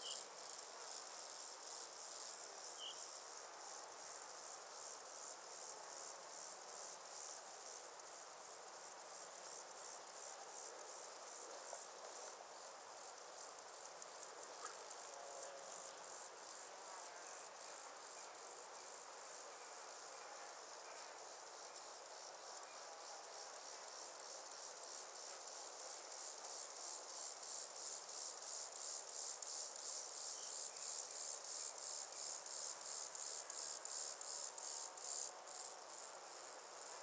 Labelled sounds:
Chorthippus mollis
- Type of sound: calling song